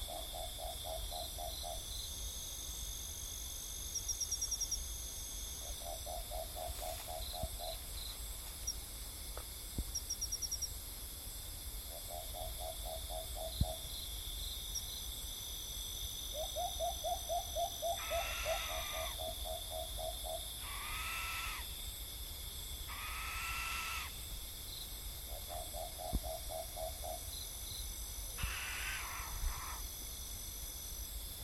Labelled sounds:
Eastern Barn Owl (Tyto javanica)
- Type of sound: song